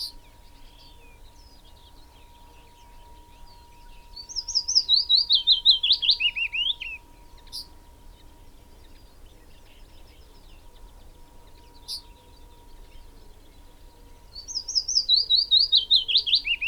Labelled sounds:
Willow Warbler (Phylloscopus trochilus)
- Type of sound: song